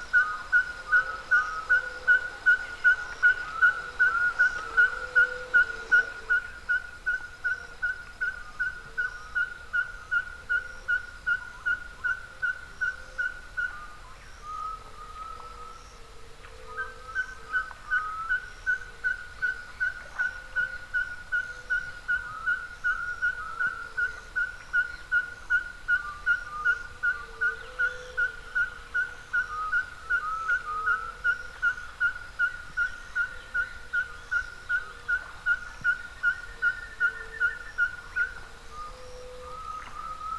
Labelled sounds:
Ferruginous Pygmy Owl (Glaucidium brasilianum)
- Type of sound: ID certainty 100%. (Archiv. tape 378 side B track 11 seq. A)